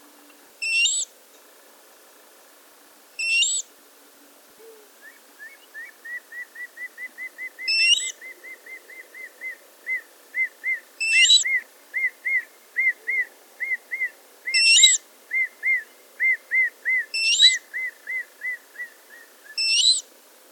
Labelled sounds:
Marsh Owl (Asio capensis)
- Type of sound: begging call, call
- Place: City of Matlosana, Southern DC, North West, South Africa
- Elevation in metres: 1400
- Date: 2020-09-24 05:00